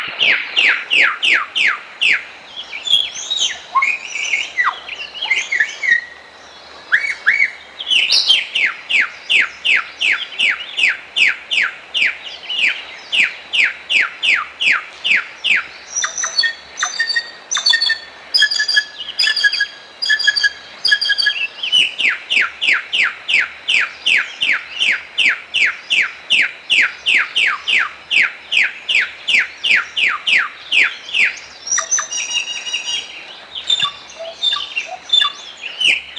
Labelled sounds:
Bare-throated Whistler (Pachycephala nudigula)
- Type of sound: song
- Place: Kelimutu, Kabupaten Ende, Nusa Tenggara Timur, Indonesia
- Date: 1998-08-25